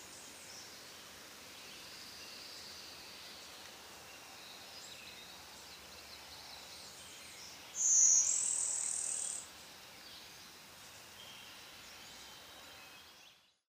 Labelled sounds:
Blue-winged Warbler (Vermivora cyanoptera)
- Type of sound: song